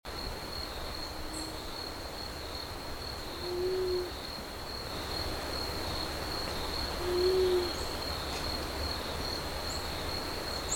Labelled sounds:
Ruddy Quail-Dove (Geotrygon montana)